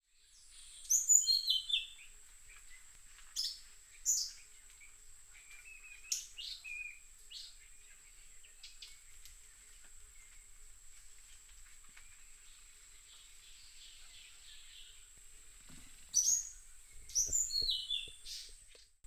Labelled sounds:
Hainan Blue Flycatcher (Cyornis hainanus)
- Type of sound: song
- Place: Song Phi Nong, Kaeng Krachan District, Phetchaburi, Thailand
- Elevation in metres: 130
- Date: 2023-11-02 13:30